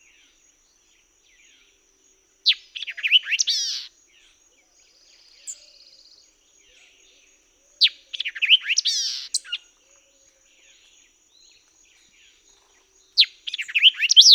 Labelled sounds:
Thick-billed Vireo (Vireo crassirostris)
- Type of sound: song